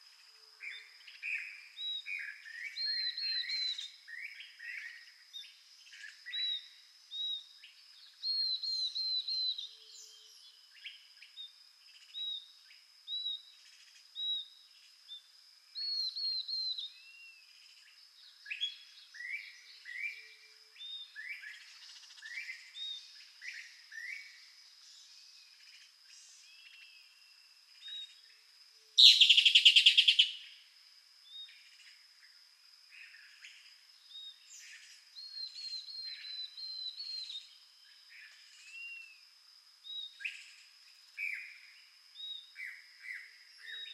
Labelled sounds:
Northern Beardless Tyrannulet (Camptostoma imberbe)
- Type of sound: dawn song